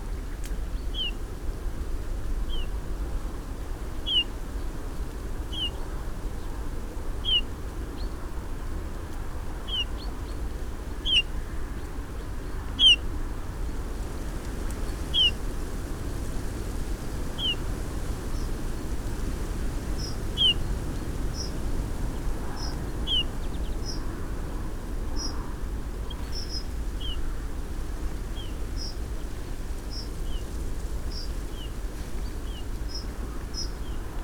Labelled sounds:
Eurasian Bullfinch (Pyrrhula pyrrhula)
- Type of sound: call